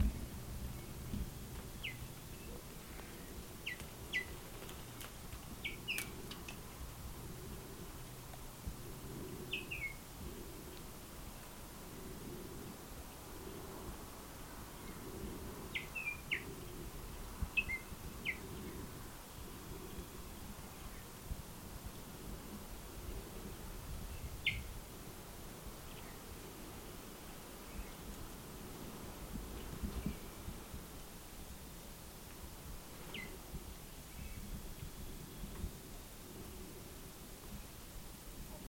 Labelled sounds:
Red-winged Starling (Onychognathus morio)
- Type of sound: call
- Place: Grahamstown, Western District, Eastern Cape, South Africa
- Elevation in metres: 550
- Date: 2015-06-14 09:30
- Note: Birds sitting on the top rocks of a large quarry